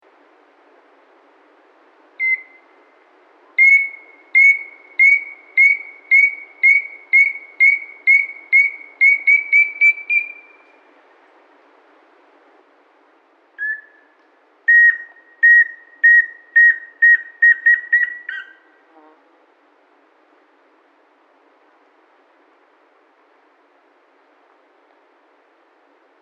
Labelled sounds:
Chestnut-naped Antpitta (Grallaria nuchalis)
- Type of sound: song
- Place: R.N. Rio Blanco, Caldas, Colombia
- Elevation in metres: 2600
- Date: 2009-12-30 10:00